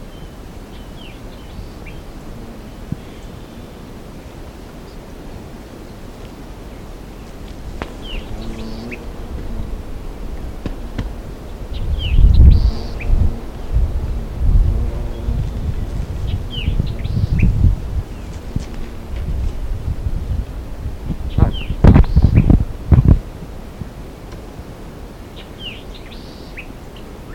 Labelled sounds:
White-eyed Vireo (Vireo griseus)
- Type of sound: song